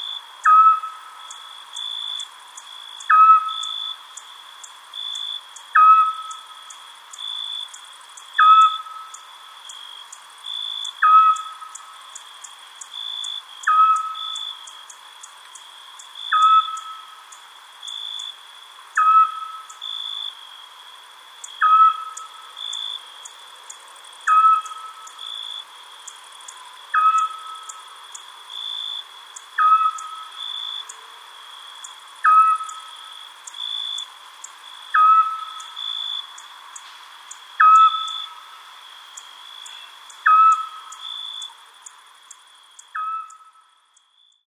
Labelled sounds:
Eurasian Scops Owl (Otus scops)
- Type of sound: song